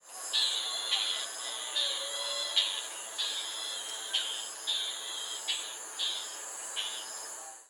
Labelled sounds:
Slaty-breasted Rail (Lewinia striata)
- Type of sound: duet
- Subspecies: gularis
- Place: Bukit Gombak Park Community Garden (near Singapore), Singapore
- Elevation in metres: 40
- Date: 2024-03-02 19:00